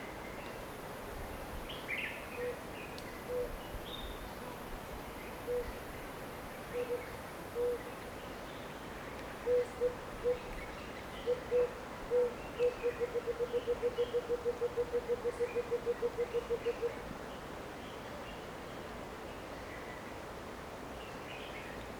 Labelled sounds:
Tambourine Dove (Turtur tympanistria)
- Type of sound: song
- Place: Mabira Forest Reserve (The Rain Forest Lodge), Buikwe district, Uganda
- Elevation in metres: 1300
- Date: 2013-12-01 13:00